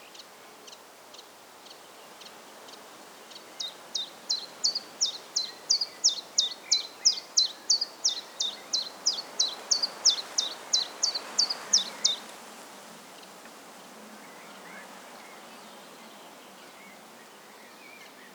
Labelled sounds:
Common Chiffchaff (Phylloscopus collybita)
- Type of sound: song